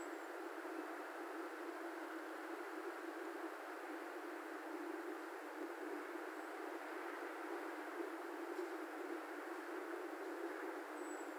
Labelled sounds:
Common Blackbird (Turdus merula)